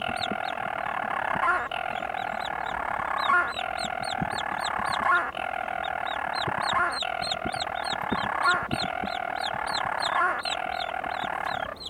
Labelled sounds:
European Storm Petrel (Hydrobates pelagicus)
- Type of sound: call, song
- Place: Arrondissement de Brest (near Le Conquet), Finistere, Brittany, France
- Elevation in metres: 0
- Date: 2022-08-05 05:05